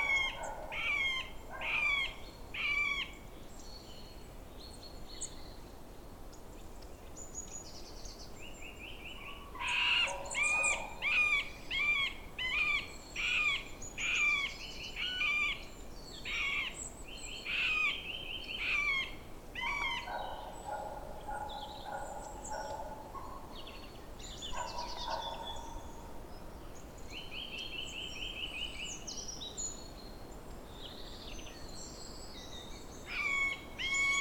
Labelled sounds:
Middle Spotted Woodpecker (Dendrocoptes medius)
- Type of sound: song